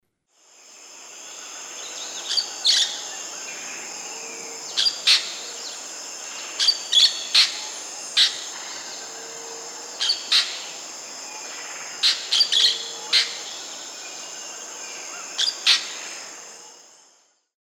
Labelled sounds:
Rose-faced Parrot (Pyrilia pulchra)
- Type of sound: call
- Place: Esmeraldas: Playa de Oro, village and vicinity, Río Santiago, Ecuador
- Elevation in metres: 60